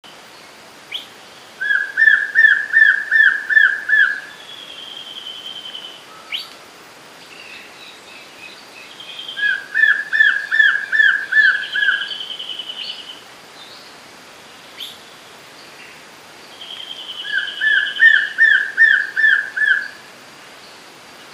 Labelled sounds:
White-bearded Antshrike (Biatas nigropectus)
- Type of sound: song
- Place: PE Intervales, Ribeirao Grande, São Paulo, Brazil
- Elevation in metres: 950
- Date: 2018-09-13 11:10